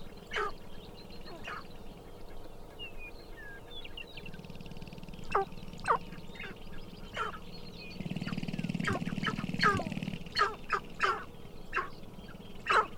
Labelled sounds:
Sharp-tailed Grouse (Tympanuchus phasianellus)